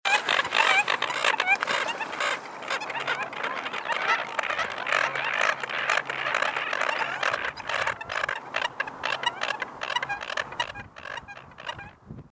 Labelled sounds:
American Coot (Fulica americana)
- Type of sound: call
- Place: Tucson, Pima County, Arizona, United States
- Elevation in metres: 750
- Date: 2018-01-04 11:30
- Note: Small urban man-made lake with little vegetation around the perimeter. Heavily used by anglers. Attracts many different types of waterfowl